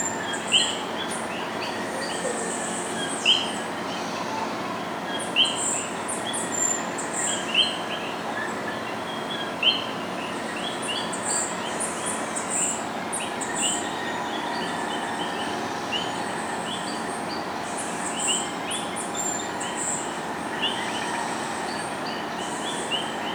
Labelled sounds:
Puerto Rican Spindalis (Spindalis portoricensis)
- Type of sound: song